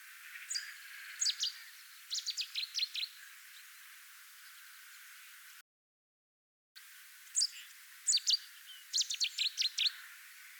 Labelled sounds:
Cetti's Warbler (Cettia cetti)
- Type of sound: song
- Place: Saint-Georges-d'Oléron, Charente-Maritime, Nouvelle-Aquitaine, France
- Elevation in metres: 0
- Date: 2020-10-10 10:00